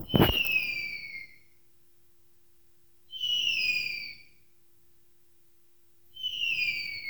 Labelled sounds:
Harpy Eagle (Harpia harpyja)
- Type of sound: call
- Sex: female
- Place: La Marea, Darien, Panama
- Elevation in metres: 80
- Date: 2018-11-27 04:30
- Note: Female perched at the nest site,... 20m from the nest tree.. chick present (couple of weeks old)